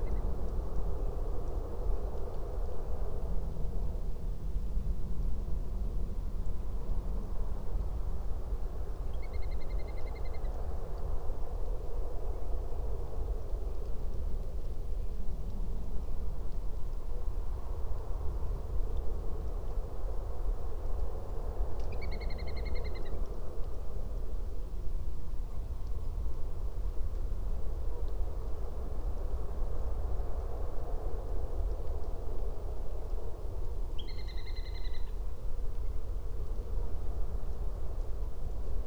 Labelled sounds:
Eurasian Whimbrel (Numenius phaeopus)
- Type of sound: flight call